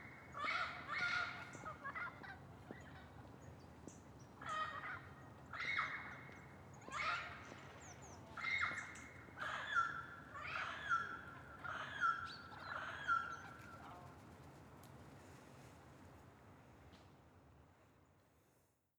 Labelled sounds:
Yellow-headed Amazon (Amazona oratrix)